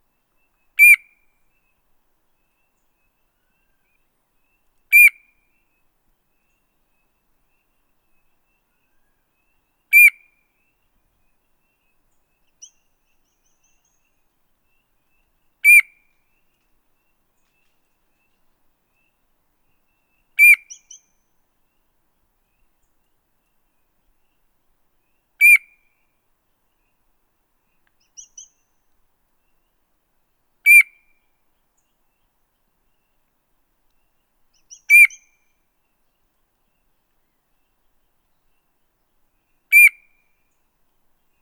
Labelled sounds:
Oxapampa Antpitta (Grallaria centralis)
- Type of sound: song